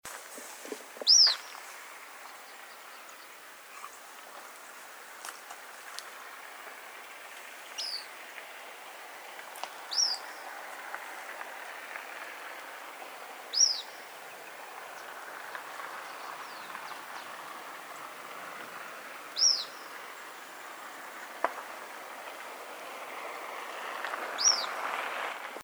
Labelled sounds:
Southern Scrub Flycatcher (Sublegatus modestus)
- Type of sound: song
- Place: Tunal road, Santa Cruz, Bolivia
- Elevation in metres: 1700
- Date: 2014-09-11 17:30
- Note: Natural vocalizations from a bird about 1.5m up in hedgerow along road in arid brushland